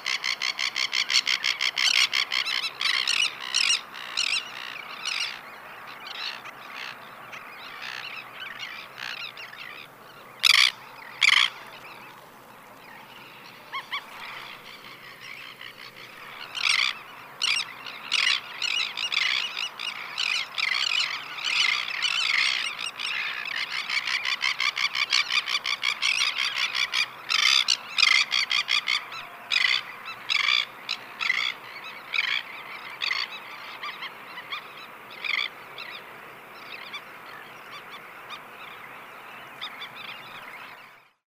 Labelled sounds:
Elegant Tern (Thalasseus elegans)
- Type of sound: flight call